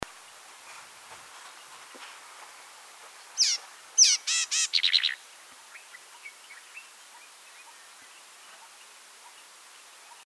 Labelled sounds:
Rattling Cisticola (Cisticola chiniana)
- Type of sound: song
- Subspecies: victoria
- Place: near Oloololo Gate, Masai Mara, Narok County, Kenya
- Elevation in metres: 1700
- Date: 2018-11-26 08:27